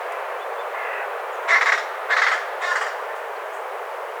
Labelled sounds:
Carrion Crow (Corvus corone)
- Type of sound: call
- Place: Rechka Mishiha village at Baikal Ringing Station, Tankhoy, Irkutsk, Russian Federation
- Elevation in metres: 461
- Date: 2018-05-27 10:00